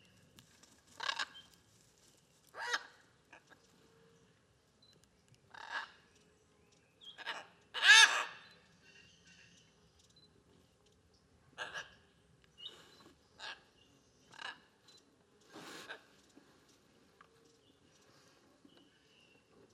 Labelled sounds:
Military Macaw (Ara militaris)
- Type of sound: call